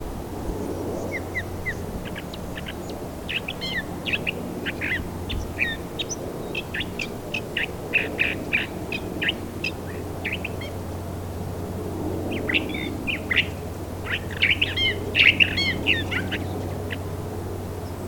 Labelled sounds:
California Thrasher (Toxostoma redivivum)
- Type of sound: song
- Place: Frank G. Bonelli Park, San Dimas, Los Angeles County, California, United States
- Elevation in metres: 300
- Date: 2018-01-28 10:27